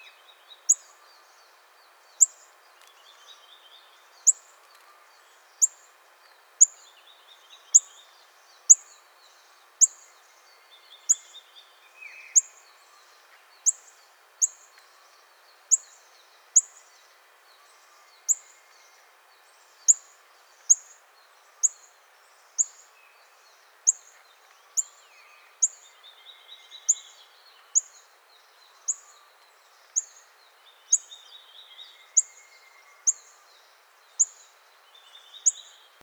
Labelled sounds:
Ashy-throated Warbler (Phylloscopus maculipennis)
- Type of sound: call